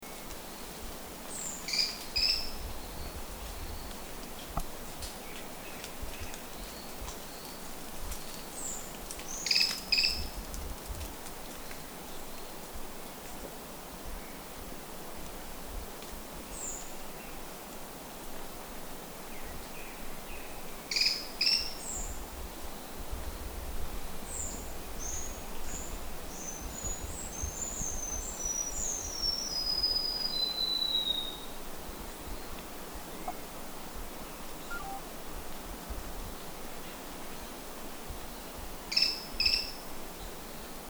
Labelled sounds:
Drab-breasted Bamboo Tyrant (Hemitriccus diops)
- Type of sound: song
- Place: Monte Alegre, Telêmaco Borba, Paraná, Brazil
- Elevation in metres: 850
- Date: 2012-07-26 06:30
- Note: FNJV 29639 - Casa da Floresta